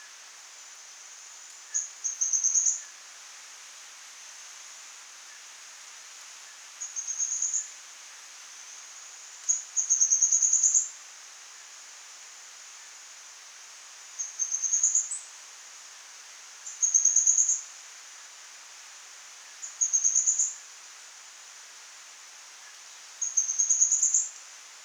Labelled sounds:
Plain Xenops (Xenops minutus)
- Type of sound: song